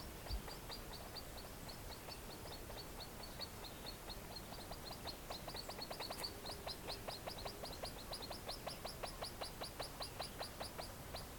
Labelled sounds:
Ruffed Grouse (Bonasa umbellus)
- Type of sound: call